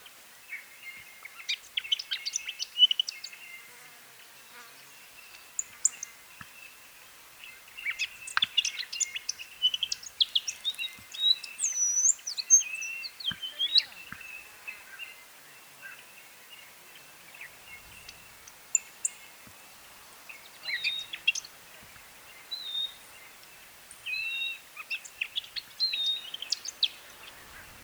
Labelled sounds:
Purple Grenadier (Granatina ianthinogaster)
- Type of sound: song